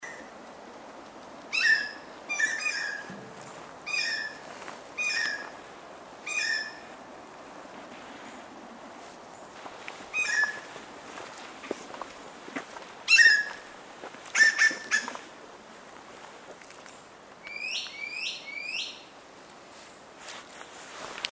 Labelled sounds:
Subtropical Cacique (Cacicus uropygialis)
- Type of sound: call
- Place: Plan del Rio Tarqui, Colombia
- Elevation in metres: 1500
- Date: 2021-01-08 16:00